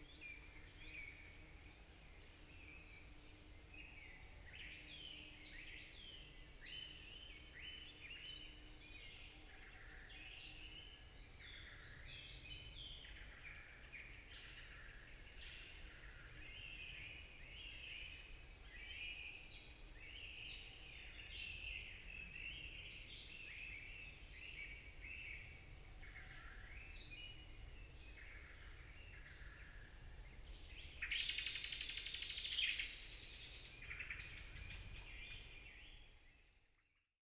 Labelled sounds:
Common Blackbird (Turdus merula)
- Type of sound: evening alarm